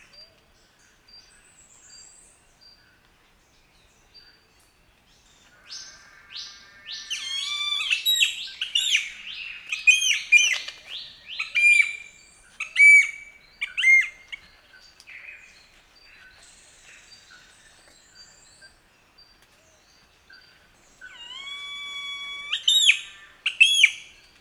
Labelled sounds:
White-throated Woodcreeper (Xiphocolaptes albicollis)